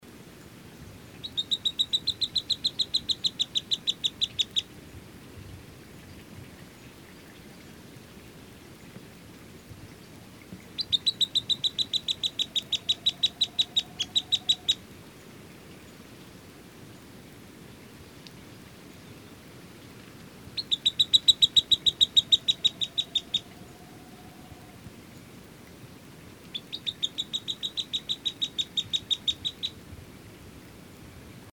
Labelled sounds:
White-throated Tyrannulet (Mecocerculus leucophrys)
- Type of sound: call
- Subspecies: rufomarginatus
- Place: Azuay: 5.5 km SW Molleturo, Ecuador
- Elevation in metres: 3250
- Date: 1991-03-03 06:18